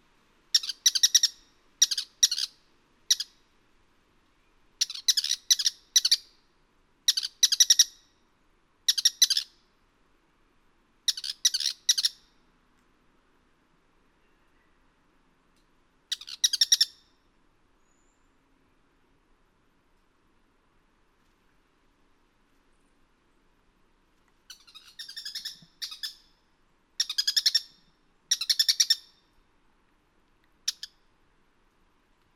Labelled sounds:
Streak-breasted Treehunter (Thripadectes rufobrunneus)
- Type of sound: song